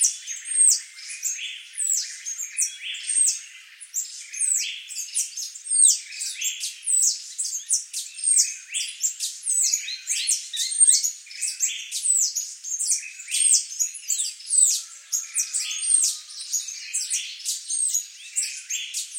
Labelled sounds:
Perija Brushfinch (Arremon perijanus)
- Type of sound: song